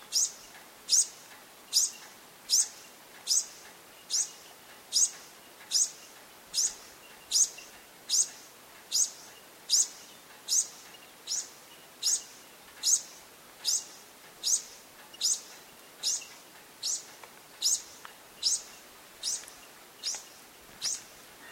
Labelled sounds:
Hooded Mountain Tanager (Buthraupis montana)